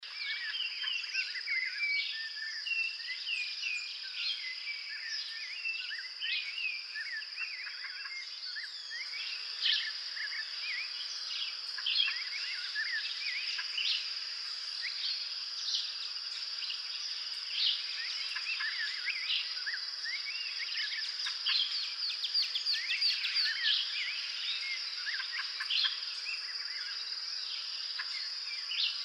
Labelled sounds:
Spot-breasted Oriole (Icterus pectoralis)
- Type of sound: song
- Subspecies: guttulatus
- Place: Paval, Chiapas, Mexico
- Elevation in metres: 500
- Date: 2015-03-29 06:20
- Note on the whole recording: very close to subspecies boundary with pectoralis